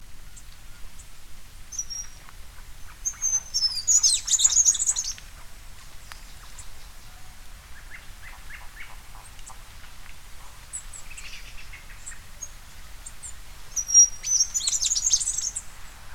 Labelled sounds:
Bluish Flowerpiercer (Diglossa caerulescens)
- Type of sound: song
- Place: Guaramacal NP, Trujillo, Venezuela
- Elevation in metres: 1600
- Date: 1997-12-30 08:00
- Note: ID certainty 80%. (Archiv. tape 64 side A track 13 seq. A)